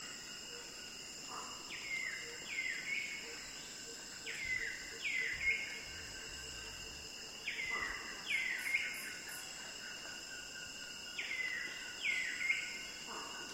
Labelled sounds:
African Emerald Cuckoo (Chrysococcyx cupreus)
- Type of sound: song
- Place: Parc National du Banco, Ivory Coast
- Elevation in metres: 30
- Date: 2015-12-13 09:00
- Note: Other sound is that of a monkey, may be Cercopithecus